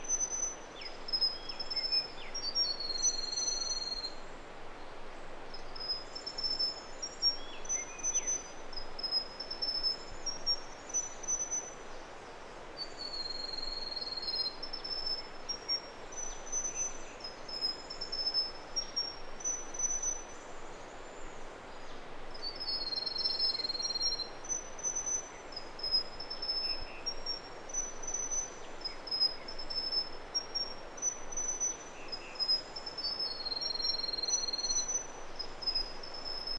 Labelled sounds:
Spotted Elachura (Elachura formosa)